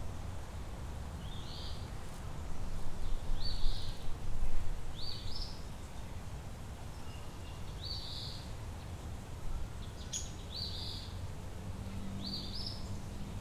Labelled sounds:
Eastern Phoebe (Sayornis phoebe)